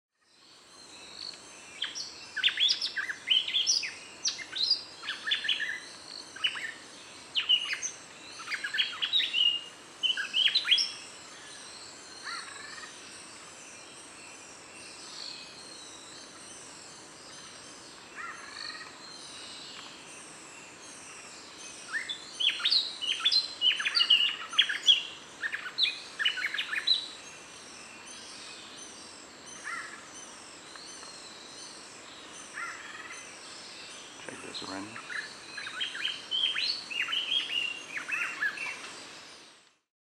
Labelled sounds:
Bay Wren (Cantorchilus nigricapillus)